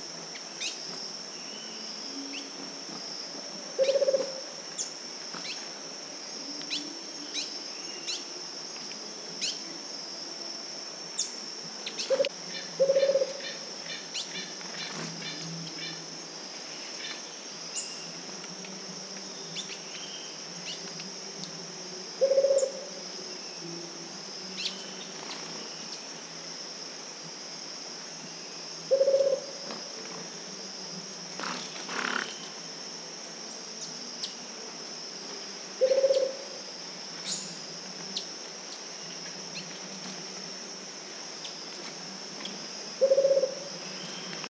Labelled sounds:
Rufous-capped Motmot (Baryphthengus ruficapillus)